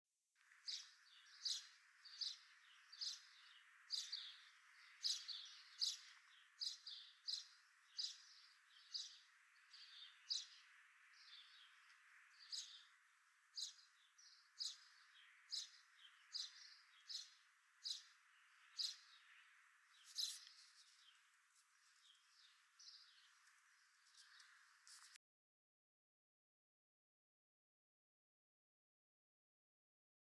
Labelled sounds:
House Sparrow (Passer domesticus)
- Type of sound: call
- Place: Breendonk Vrijhals (near Puurs-Sint-Amands), Antwerpen, Vlaams Gewest, Belgium
- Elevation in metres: 0
- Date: 2022-06-03 12:00
- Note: Clear skies, 22°C, singing from rooftop. Hi pass filter used at 800khz